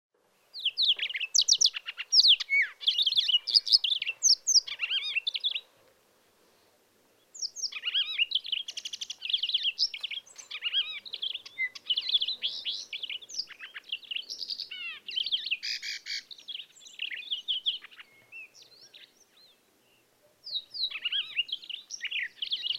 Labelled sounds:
White-throated Canary (Crithagra albogularis)
- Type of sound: song
- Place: Namibgrens guest farm, Namibia
- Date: 2016-11-05 16:30